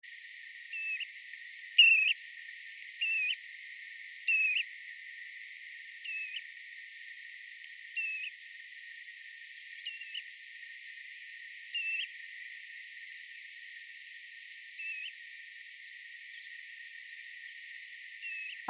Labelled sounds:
Common Ringed Plover (Charadrius hiaticula)
- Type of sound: flight call
- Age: juvenile
- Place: Ryksha, Russian Federation
- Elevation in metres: 120
- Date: 2014-08-31 09:00